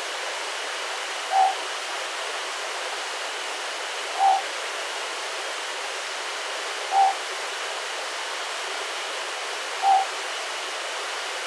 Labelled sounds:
Long-whiskered Owlet (Xenoglaux loweryi)
- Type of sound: song